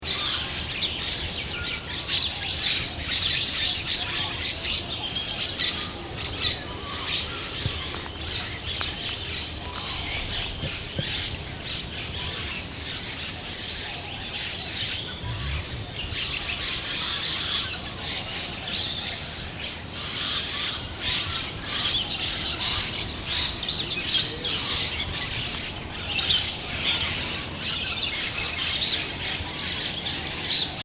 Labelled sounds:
Varied Lorikeet (Psitteuteles versicolor)
- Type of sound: call, flight call
- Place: Adelaide River, Coomalie Shire, Northern Territory, Australia
- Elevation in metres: 60
- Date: 2023-08-17 07:50
- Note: Recorded among flowering gums along the road from the highway into the war cemetery; many honeyeaters also present